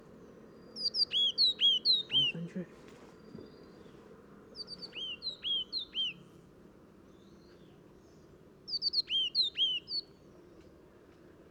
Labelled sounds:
Yellow Tit (Machlolophus holsti)
- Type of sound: song
- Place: Heping District, Taichung City, Taiwan
- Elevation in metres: 900
- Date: 2021-02-02 07:00